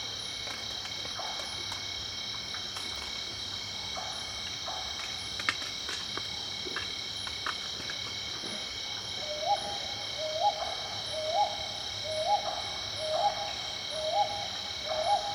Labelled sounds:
Brown Hawk-Owl (Ninox scutulata)
- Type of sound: song